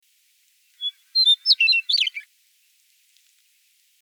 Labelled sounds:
Western Meadowlark (Sturnella neglecta)
- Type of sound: song
- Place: Erie, Boulder County, Colorado, United States
- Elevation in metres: 1600
- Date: 2015-01-27 10:55
- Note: A Western Meadowlark along 111th Street. Low-frequency airplane noise filtered out